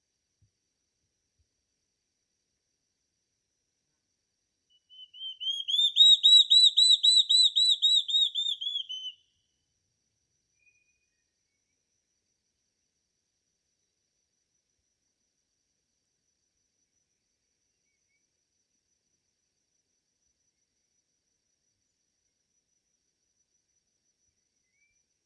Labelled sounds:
Large-tailed Antshrike (Mackenziaena leachii)
- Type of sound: song